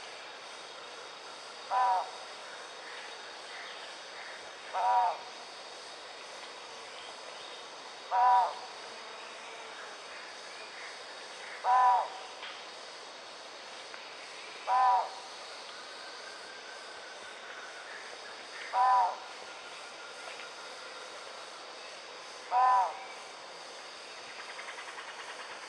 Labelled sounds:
Broad-billed Motmot (Electron platyrhynchum)